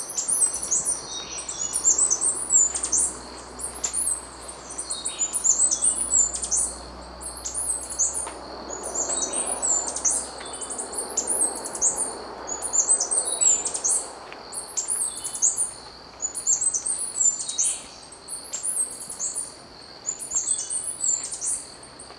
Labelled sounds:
Costa Rican Brushfinch (Arremon costaricensis)
- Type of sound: song